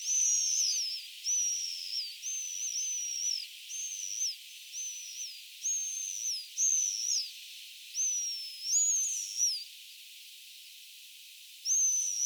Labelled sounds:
Plain Swift (Apus unicolor)
- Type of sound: call, flight call
- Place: Ponta da Cruz, Madeira, Portugal
- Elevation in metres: 20
- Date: 2014-07-28 08:57
- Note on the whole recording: calls of a screaming party